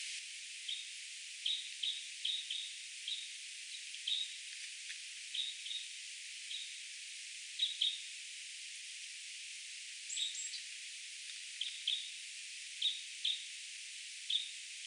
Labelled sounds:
Red Crossbill (Loxia curvirostra)
- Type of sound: call
- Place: Siebentischwald, Augsburg, Bavarian Swabia, Bavaria(negra I), Germany
- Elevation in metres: 500
- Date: 2016-01-18 08:30